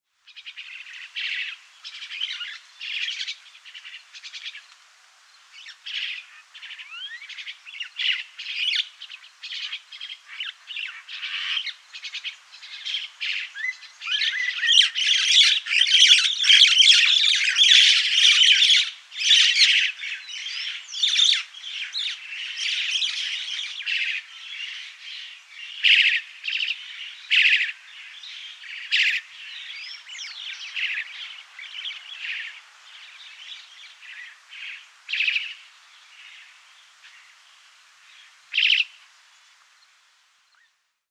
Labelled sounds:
Crested Myna (Acridotheres cristatellus)
- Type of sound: song
- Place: Mar de Cobo, Mar Chiquita, Buenos Aires, Argentina
- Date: 2007-01-28